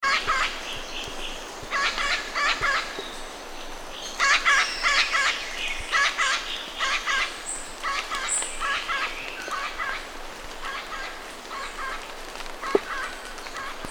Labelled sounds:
Vinaceous-breasted Amazon (Amazona vinacea)
- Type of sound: canto em voo
- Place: Tecnotruta - Santa Marta, Ibitirama-ES, Espírito Santo, Brazil
- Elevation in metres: 1100
- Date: 2016-09-27 07:20